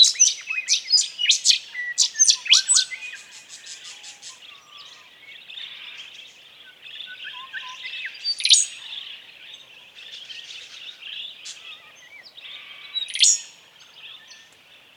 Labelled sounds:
Rufous Songlark (Cincloramphus mathewsi)